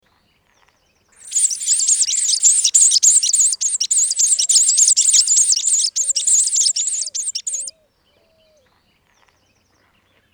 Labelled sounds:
Bridled Sparrow (Peucaea mystacalis)
- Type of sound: call
- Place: Oaxaca, Teotitlan del Valle, Mexico
- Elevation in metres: 1700
- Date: 2013-04-03 07:00
- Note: pair excitement calls in response to playback from a pair of birds perched near the ground in fairly open thorn forest